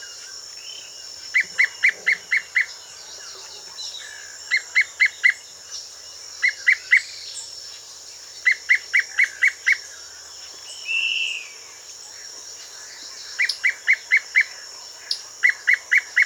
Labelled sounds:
Northern White-fringed Antwren (Formicivora intermedia)
- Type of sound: song
- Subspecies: hondae
- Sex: male, uncertain
- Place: Piedras, Tolima, Colombia
- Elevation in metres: 650
- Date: 2022-04-17 07:26